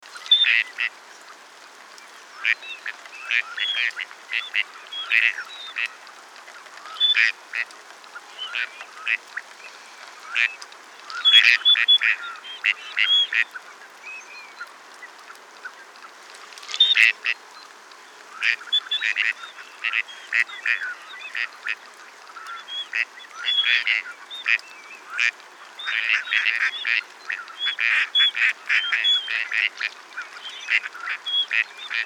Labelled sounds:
Gadwall (Mareca strepera)
- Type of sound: call
- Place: Gentbrugse Meersen (north), Gent, Oost-Vlaanderen, Belgium
- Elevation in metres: 0
- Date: 2020-02-08